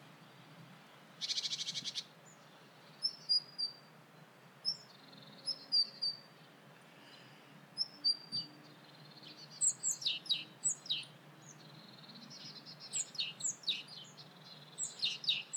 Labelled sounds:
Great Tit (Parus major)
- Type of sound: call
- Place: Bobingen / Schwettinger -in Bayern, Germany
- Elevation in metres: 516
- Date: 2022-01-25